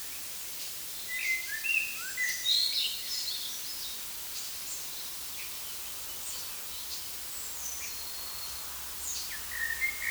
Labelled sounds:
Common Blackbird (Turdus merula)
- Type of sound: song
- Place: Galez, Hautes-Pyrénées, Occitanie, France
- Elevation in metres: 480
- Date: 2021-05-12 06:06